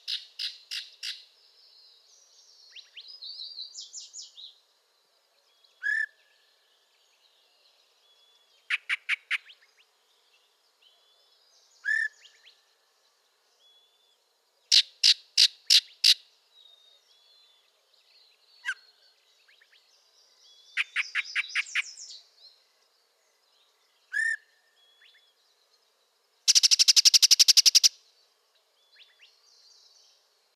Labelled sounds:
Curve-billed Thrasher (Toxostoma curvirostre)
- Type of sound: call